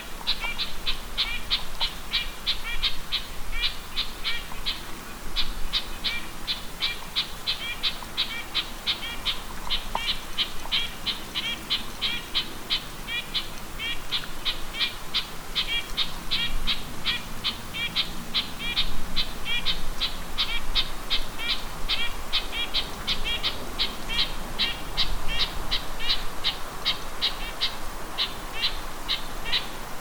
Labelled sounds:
Red-breasted Nuthatch (Sitta canadensis)
- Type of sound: call